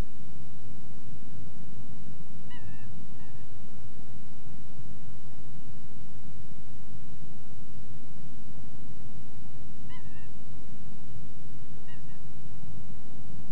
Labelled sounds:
Eurasian Coot (Fulica atra)
- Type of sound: nocturnal flight call